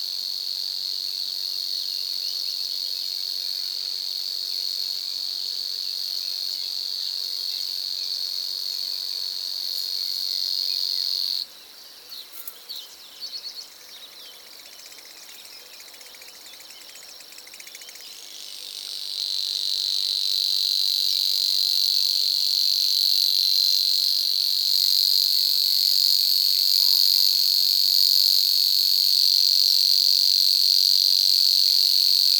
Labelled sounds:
Savi's Warbler (Locustella luscinioides)